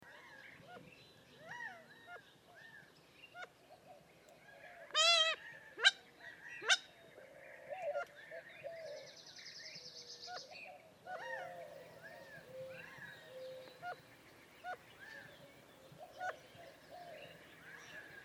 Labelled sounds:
Gambel's Quail (Callipepla gambelii)
- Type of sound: call
- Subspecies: gambelii
- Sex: male, uncertain
- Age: adult
- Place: Portal, Arizona, United States
- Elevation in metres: 1400
- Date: 2020-05-11 05:58
- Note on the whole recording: soft calls from male with louder calls from 7-8 m up inside a cypress, taking off at the end; another advertising calling in the background